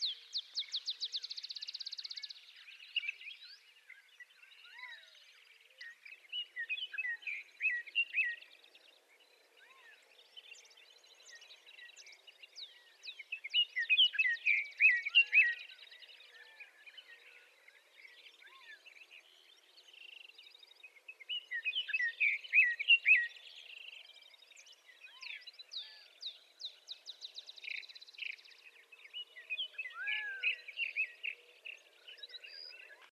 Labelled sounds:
Scott's Oriole (Icterus parisorum)
- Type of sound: dawn song